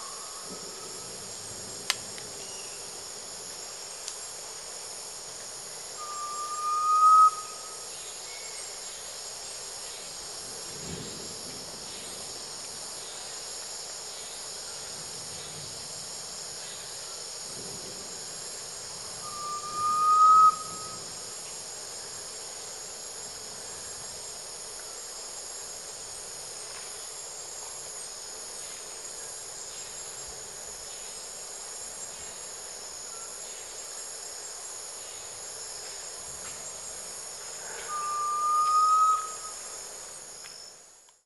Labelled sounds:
Garnet Pitta (Erythropitta granatina)
- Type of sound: Song